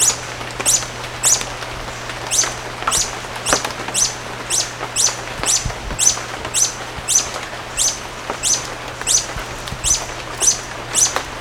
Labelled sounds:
Long-billed Hermit (Phaethornis longirostris)